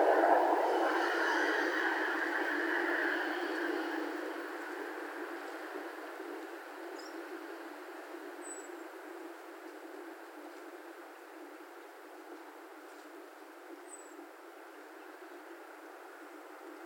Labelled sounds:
Common Blackbird (Turdus merula)
- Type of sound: call